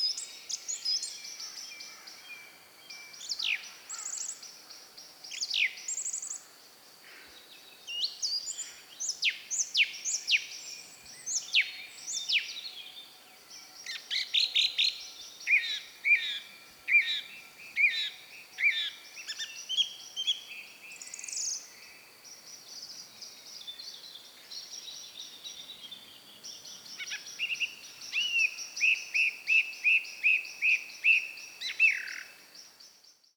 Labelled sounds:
Song Thrush (Turdus philomelos)
- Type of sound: song